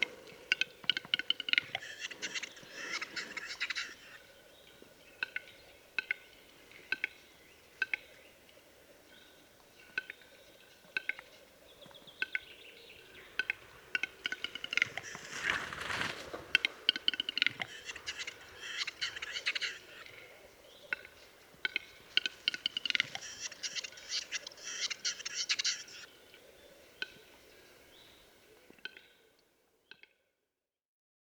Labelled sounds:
Western Capercaillie (Tetrao urogallus)
- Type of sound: song